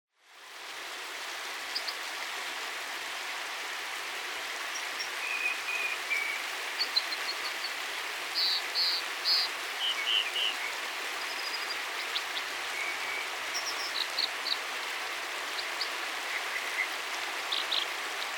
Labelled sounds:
American Dipper (Cinclus mexicanus)
- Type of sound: call, song
- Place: Idledale, Jefferson, Colorado, United States
- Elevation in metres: 2100
- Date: 2012-04-01 07:52